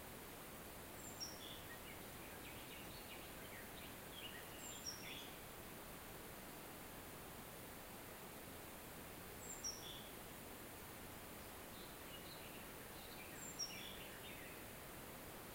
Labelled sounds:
Great Tit (Parus major)
- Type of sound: song
- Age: adult
- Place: Dubrava, Brescki rajon, Brest Region, Belarus
- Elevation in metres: 160
- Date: 2021-06-11 07:58